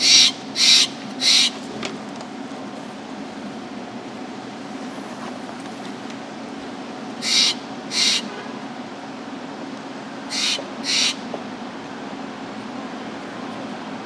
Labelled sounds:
Steller's Jay (Cyanocitta stelleri)
- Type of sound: call
- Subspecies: carbonacea
- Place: Carmel-by-the-Sea, Monterey County, California, United States
- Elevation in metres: 40
- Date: 2017-09-08 12:30